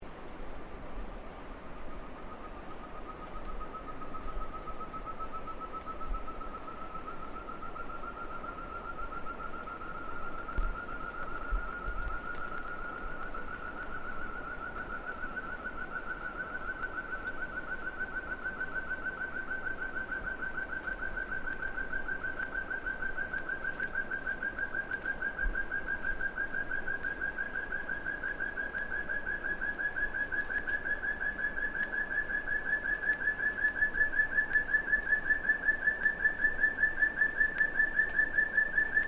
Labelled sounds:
Barred Antthrush (Chamaeza mollissima)
- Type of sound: song
- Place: LSU Trail, Bosque de Proteccion Alto Mayo, San Martin, Peru
- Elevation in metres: 2100
- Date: 2011-05-17 15:17
- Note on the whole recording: same session and individual as XC122199. extended cut featuring three repetitions of the main natural song. bird singing from just behind a large tree a few meters down the hillside from my position on trail. habitat is humid montane primary forest with patches of successional growth. hacking noises are from the guide setting up a campsite 50m away